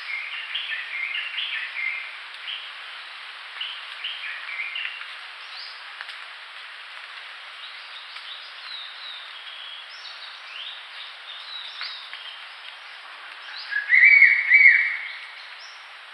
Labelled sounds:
Crested Serpent Eagle (Spilornis cheela)
- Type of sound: call